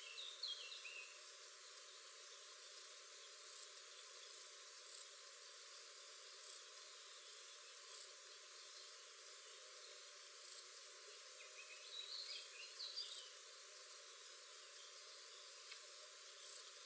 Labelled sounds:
Eurasian Blackcap (Sylvia atricapilla)
- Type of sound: song